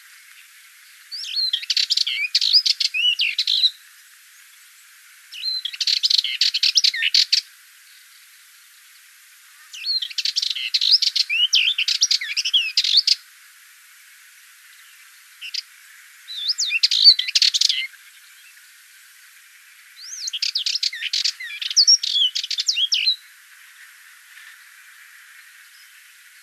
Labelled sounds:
Sardinian Warbler (Curruca melanocephala)
- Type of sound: song
- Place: France La Palme, Aude, Languedoc-Roussillon, France
- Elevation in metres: 20
- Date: 2013-06-07 08:00